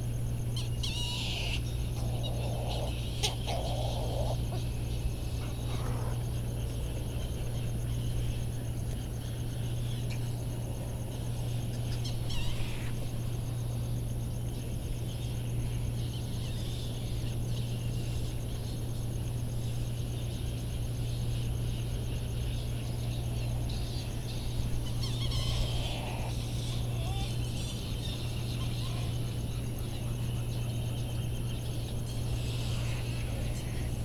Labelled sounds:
Bonin Petrel (Pterodroma hypoleuca)